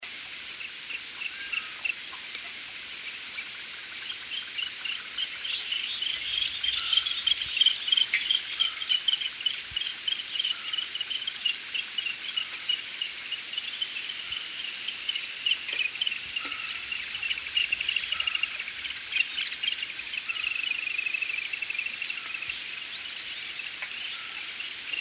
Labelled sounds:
Russet-crowned Crake (Rufirallus viridis)
- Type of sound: call
- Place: Serra do Ouro, Estação Ecológica de Murici, Murici, Alagoas, Brazil
- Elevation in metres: 480
- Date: 2002-10-08 17:00
- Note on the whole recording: DCB 426-11, two or three individuals vocalized